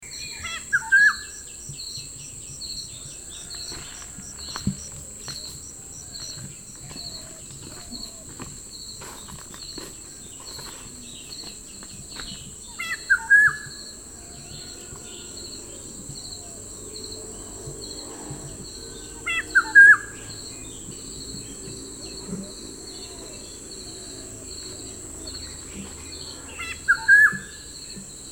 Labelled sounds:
Black-hooded Oriole (Oriolus xanthornus)
- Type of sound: call, song
- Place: Aldona, North Goa, Goa, India
- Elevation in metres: 0
- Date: 2013-09-17 09:41